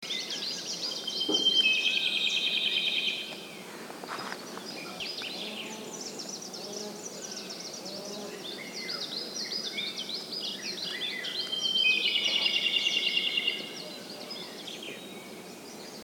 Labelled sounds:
Rufous-tailed Robin (Larvivora sibilans)
- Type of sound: song
- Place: Turochaksky District, Altay, Russian Federation
- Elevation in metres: 440
- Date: 2013-06-24